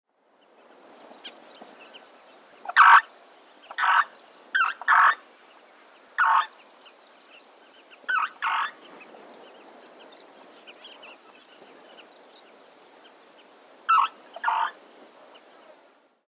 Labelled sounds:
Wattled Crane (Grus carunculata)
- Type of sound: flight call
- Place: Chikuni, Bangweulu, Zambia
- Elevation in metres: 1200
- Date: 2020-07-22